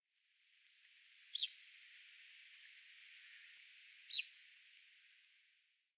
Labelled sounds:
Richard's Pipit (Anthus richardi)
- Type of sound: call, flight call
- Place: Schotsman Noord, Noord-Beveland, Zeeland, Netherlands
- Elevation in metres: 0
- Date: 2022-01-09 12:10